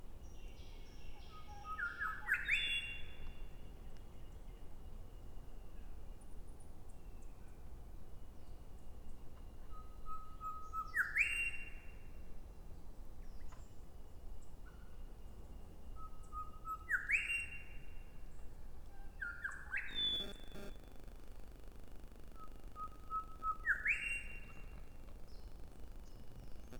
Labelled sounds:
Grey Shrikethrush (Colluricincla harmonica)
- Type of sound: song
- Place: Melbourne, City of Melbourne, Victoria, Australia
- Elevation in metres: 0
- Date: 2023-10-06 09:50